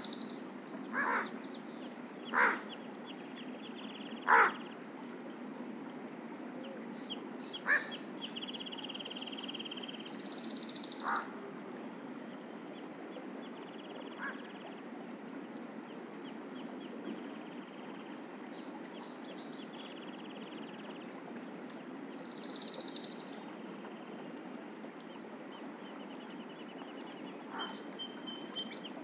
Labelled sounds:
Northern Parula (Setophaga americana)
- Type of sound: song